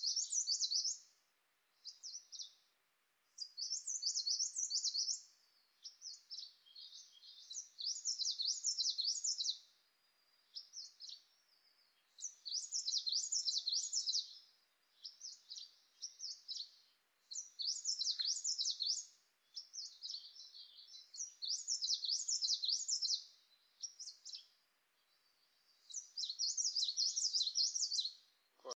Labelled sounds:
Claudia's Leaf Warbler (Phylloscopus claudiae)
- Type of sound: song